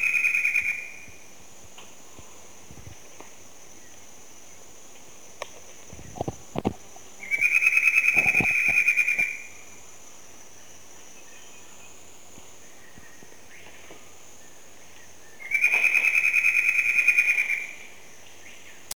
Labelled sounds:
Tapajos Fire-eye (Pyriglena similis)
- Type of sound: song